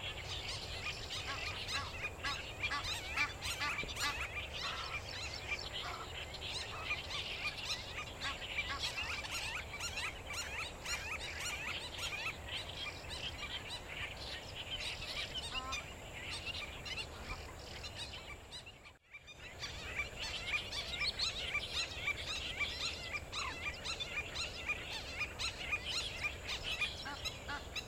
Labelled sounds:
White-tailed Lapwing (Vanellus leucurus)